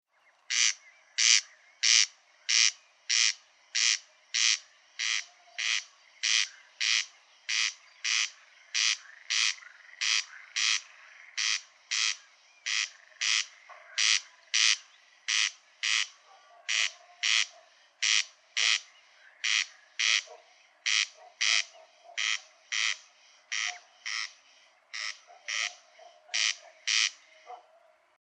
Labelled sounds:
Corn Crake (Crex crex)
- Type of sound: song
- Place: Chaam, Noord-Brabant, Netherlands
- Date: 2007-06-02 22:20